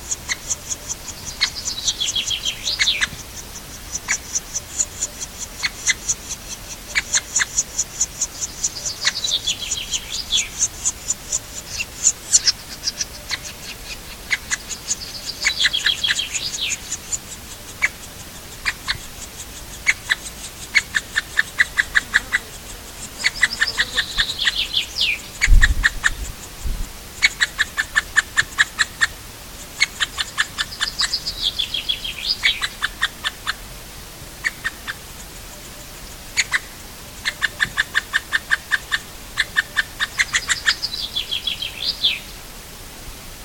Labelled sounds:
Middle Spotted Woodpecker (Dendrocoptes medius)
- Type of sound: alarm call, begging call
- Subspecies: medius
- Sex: female
- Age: juvenile
- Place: Belchovi nivi, Strelcha, Pazardzhik Province, Bulgaria
- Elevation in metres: 600
- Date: 2015-06-03 14:35